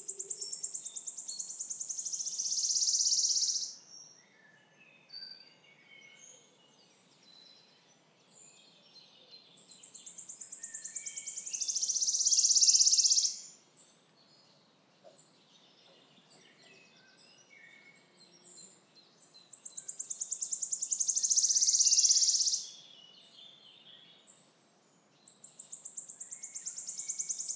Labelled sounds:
Wood Warbler (Phylloscopus sibilatrix)
- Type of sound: song